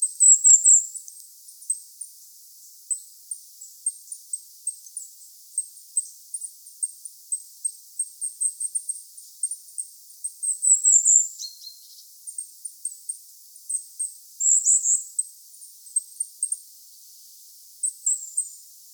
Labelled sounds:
Coal Tit (Periparus ater)
- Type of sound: call
- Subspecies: ater
- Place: Hermsdorf, Berlin, Germany
- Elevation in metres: 40
- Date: 2013-10-20 13:53